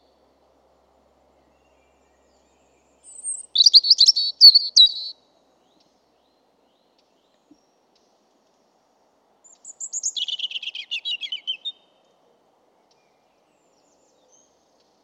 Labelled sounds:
European Robin (Erithacus rubecula)
- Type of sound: song